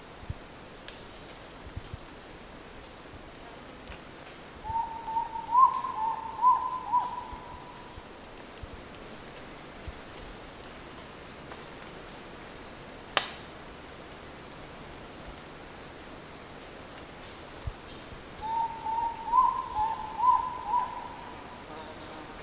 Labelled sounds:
Spotted Antpitta (Hylopezus macularius)
- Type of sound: song
- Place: Iwokrama River Lodge, Guyana
- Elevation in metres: 70
- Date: 2012-11-02 16:30